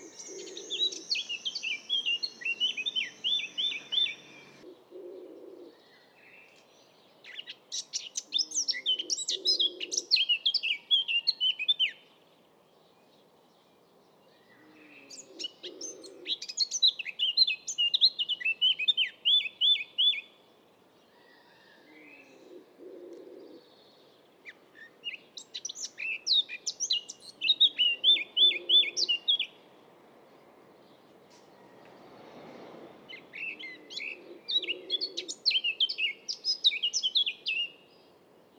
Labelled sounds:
Eurasian Blackcap (Sylvia atricapilla)
- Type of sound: song